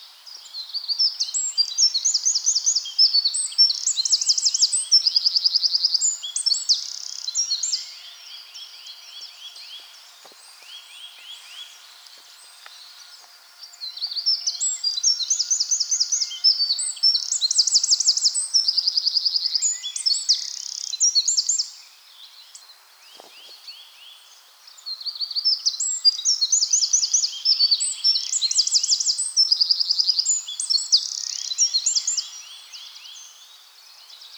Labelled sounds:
Eurasian Wren (Troglodytes troglodytes)
- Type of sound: song